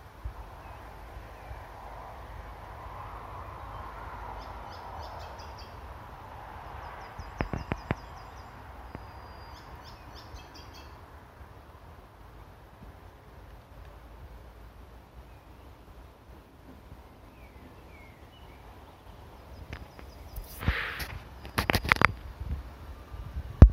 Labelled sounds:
Icterine Warbler (Hippolais icterina)
- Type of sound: song